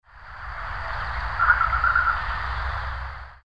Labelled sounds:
Ringed Teal (Callonetta leucophrys)
- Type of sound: song
- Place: La Rinconada, Saladillo, Buenos Aires, Argentina
- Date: 2001-12-10